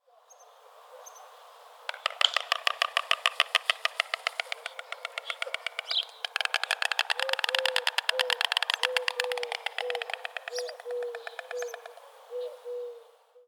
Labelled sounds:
White Stork (Ciconia ciconia)
- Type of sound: chattering
- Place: Hortobágy, Balmazújvárosi, Hajdu-Bihar, Hungary
- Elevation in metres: 90
- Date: 2013-05-08 16:04
- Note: At the breeding place on a house roof. Greeting of the arriving mate